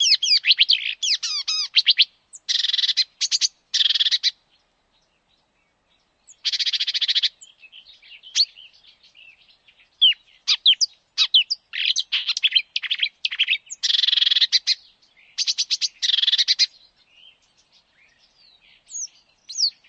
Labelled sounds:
Marsh Warbler (Acrocephalus palustris)